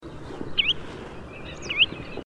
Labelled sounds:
Spotted Redshank (Tringa erythropus)
- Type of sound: call, flight call
- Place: Narew River Valley (near Wizna), Podlaskie Voivodeship, Poland
- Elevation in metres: 100
- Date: 2014-04-25 10:30
- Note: habitat: flooded meadows in river valley